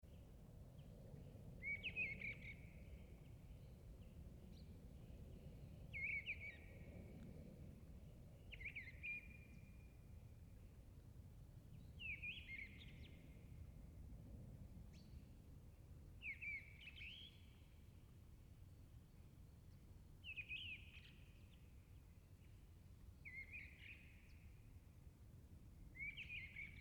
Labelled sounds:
Mistle Thrush (Turdus viscivorus)
- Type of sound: song
- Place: Naturpark Stromberg-Heuchelberg, Baden-Württemberg, Germany
- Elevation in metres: 300
- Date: 2014-02-19 17:00
- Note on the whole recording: After a while another singing Mistle Thrush slowly approaches